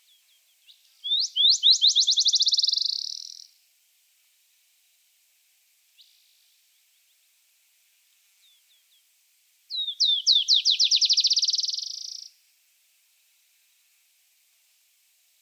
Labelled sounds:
Black-chinned Sparrow (Spizella atrogularis)
- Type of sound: song